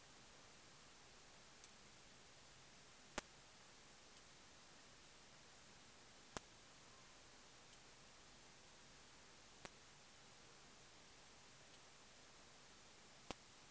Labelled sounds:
Speckled Bush-cricket (Leptophyes punctatissima)
- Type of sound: calling song